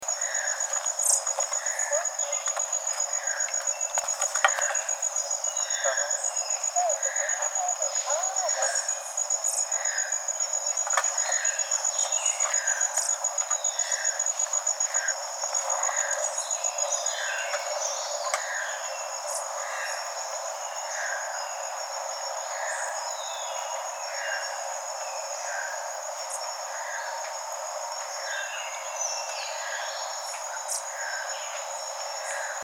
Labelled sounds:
Yellow-tufted Dacnis (Dacnis egregia)
- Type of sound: song
- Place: Pichincha, Ecuador
- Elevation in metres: 170
- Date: 2014-07-02 09:30